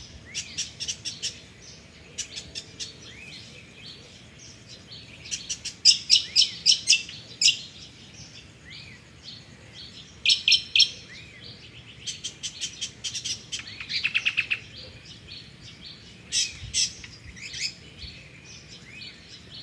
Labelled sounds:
Brown Honeyeater (Lichmera indistincta)
- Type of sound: dawn song